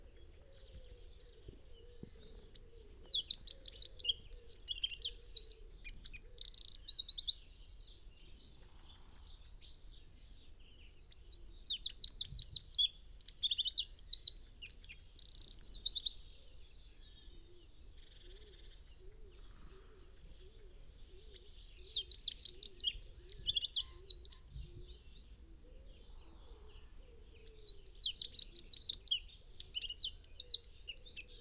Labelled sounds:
Eurasian Wren (Troglodytes troglodytes)
- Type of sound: song
- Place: Ryedale District (near West Lutton), North Yorkshire, England, United Kingdom
- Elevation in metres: 110
- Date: 2016-03-13 06:34